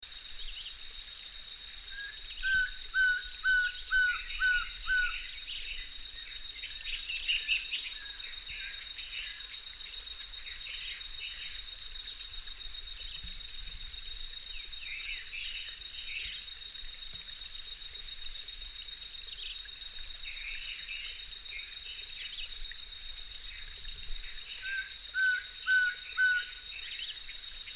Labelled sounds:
Black-throated Trogon (Trogon rufus)
- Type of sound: song
- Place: Salseiro, Vidal Ramos, Santa Catarina, Brazil
- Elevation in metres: 440
- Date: 2010-01-15